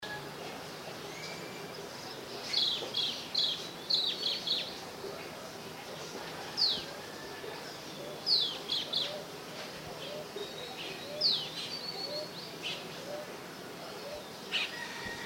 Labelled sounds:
Social Flycatcher (Myiozetetes similis)
- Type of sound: song
- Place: Chinandega, Chinandega, Nicaragua
- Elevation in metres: 60
- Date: 2015-08-27 05:30